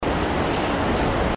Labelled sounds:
Gorgeted Woodstar (Chaetocercus heliodor)
- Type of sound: call
- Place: Jardin Encantado (San Francisco, Cundinamarca), Colombia
- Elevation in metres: 1500
- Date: 2011-12-31 14:00